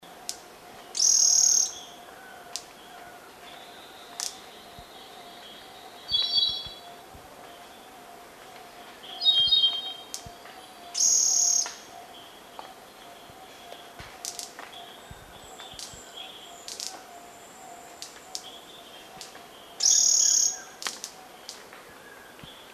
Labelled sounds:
Bronze-olive Pygmy Tyrant (Pseudotriccus pelzelni)
- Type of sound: song
- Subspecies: annectens
- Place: Reserva Los Cedros, Imbabura, Ecuador
- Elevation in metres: 1540
- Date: 2008-06-19 08:45